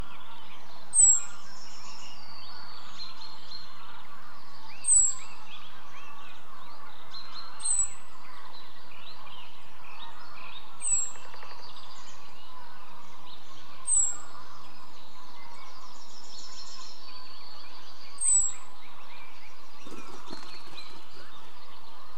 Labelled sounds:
European Robin (Erithacus rubecula)
- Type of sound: alarm call
- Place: Gmina Urszulin (near Wólka Wytycka), Włodawa County, Lublin Voivodeship, Poland
- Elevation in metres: 170
- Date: 2024-03-21 05:30
- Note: probably call for a flying predator